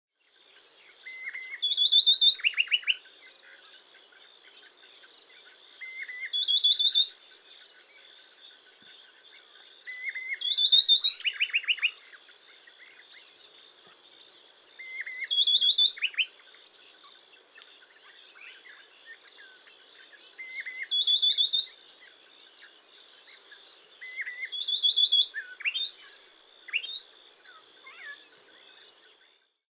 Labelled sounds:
Mountain Yellow Warbler (Iduna similis)
- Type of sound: song
- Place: Plains around Chelinda, Nyika NP, Malawi
- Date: 2017-12-11 09:00